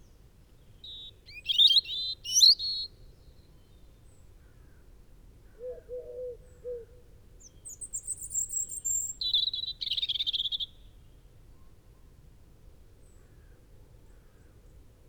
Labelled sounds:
European Robin (Erithacus rubecula)
- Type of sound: song